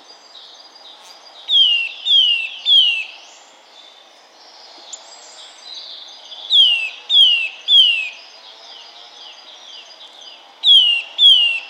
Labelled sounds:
Eurasian Nuthatch (Sitta europaea)